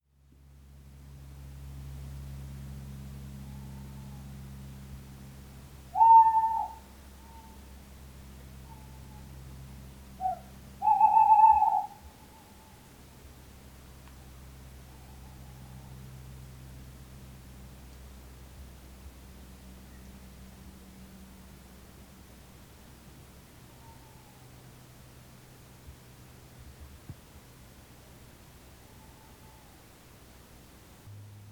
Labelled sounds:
Tawny Owl (Strix aluco)
- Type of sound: call
- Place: Derbyshire Dales District (near Wirksworth), Derbyshire, England, United Kingdom
- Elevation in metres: 150
- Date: 2018-05-30 23:30